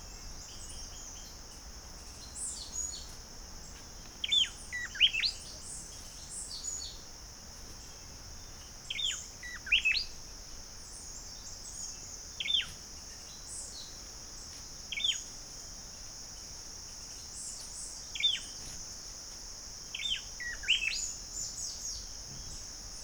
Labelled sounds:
Grey-breasted Wood Wren (Henicorhina leucophrys)
- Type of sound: song